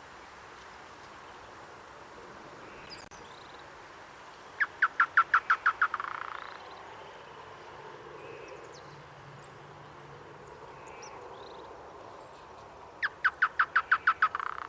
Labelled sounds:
Chotoy Spinetail (Schoeniophylax phryganophilus)
- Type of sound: song